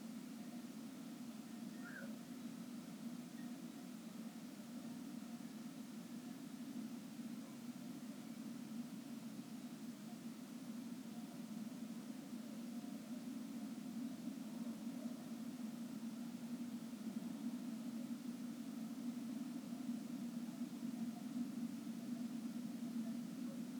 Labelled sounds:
Black-crowned Night Heron (Nycticorax nycticorax)
- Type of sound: nocturnal flight call
- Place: Finca Suertetierra, Spain
- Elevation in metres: 110
- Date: 2020-03-27 03:30
- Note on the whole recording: NocMig session. Few calls in a long period. Initially thought of Black-crowned Night-Heron (Nycticorax nycticorax)